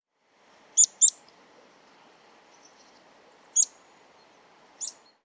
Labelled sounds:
Meadow Pipit (Anthus pratensis)
- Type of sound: flight call
- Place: Rönnholmen, Västerbottens län, Sweden
- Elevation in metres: 0
- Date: 2020-10-06 09:00